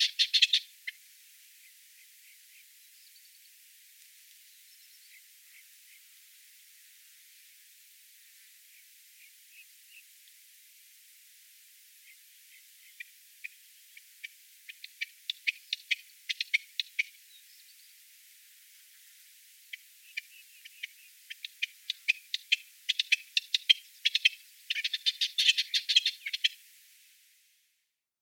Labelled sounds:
Rock Partridge (Alectoris graeca)
- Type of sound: song